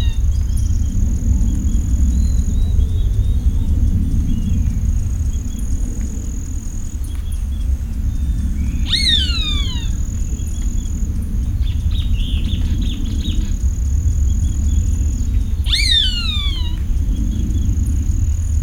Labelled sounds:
Roadside Hawk (Rupornis magnirostris)
- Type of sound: song